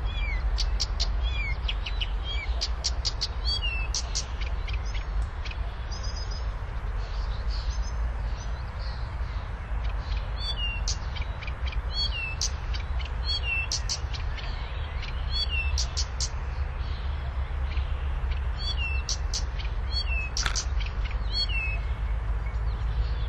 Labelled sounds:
Blyth's Reed Warbler (Acrocephalus dumetorum)
- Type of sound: song